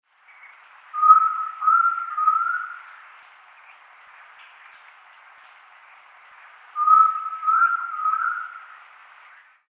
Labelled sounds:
Undulated Tinamou (Crypturellus undulatus)
- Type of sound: song
- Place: Santa Ines, San Rafael, Itapua, Paraguay
- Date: 2001-11-25